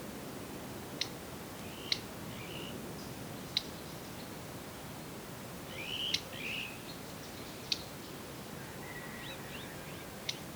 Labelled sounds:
Common Redstart (Phoenicurus phoenicurus)
- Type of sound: call